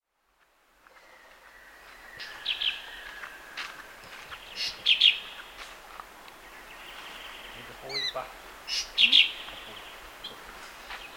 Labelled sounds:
Sultan Tit (Melanochlora sultanea)
- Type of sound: song
- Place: Yang Daeng Substation, Huay Kha Khaeng Wildlife Sanctuary, Thailand
- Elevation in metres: 340
- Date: 2015-01-08 11:15